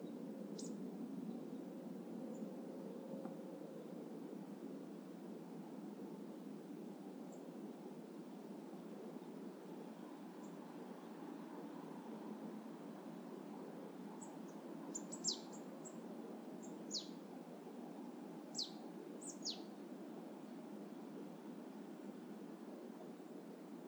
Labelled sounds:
Marsh Tit (Poecile palustris)
- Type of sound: call